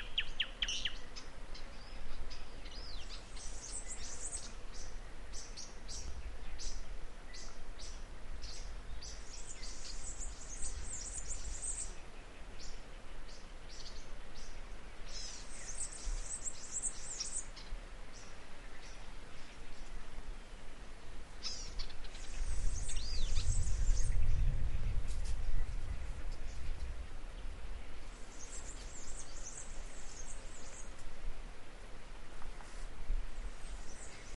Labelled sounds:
Bananaquit (Coereba flaveola)
- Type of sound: song